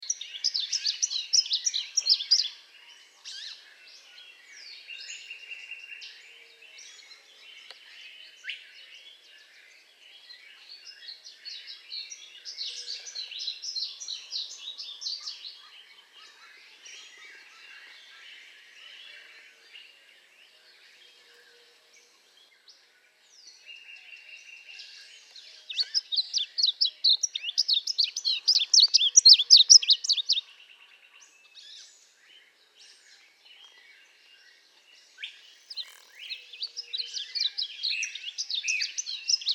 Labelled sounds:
Varied Bunting (Passerina versicolor)
- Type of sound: song
- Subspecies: dickeyae
- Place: Minas Nuevas, Álamos, Sonora, Mexico
- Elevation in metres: 400
- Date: 2019-07-22 05:30
- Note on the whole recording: adult male singing from a semi-exposed perch 12 m up in the crown of a legume in the arroyo; Arroyo Aguamarina; individual No 2 of three recorded today; song at dawn